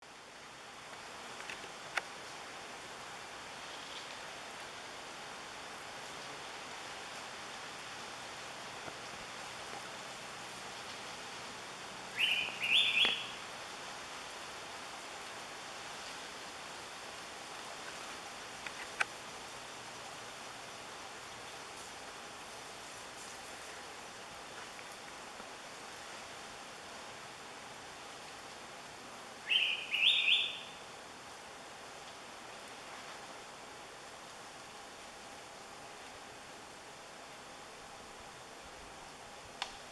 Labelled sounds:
Araripe Manakin (Antilophia bokermanni)
- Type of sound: song
- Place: Nascente do Granjeiro, Crato, state of Ceará, Brazil
- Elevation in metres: 700
- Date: 2013-10-27 13:00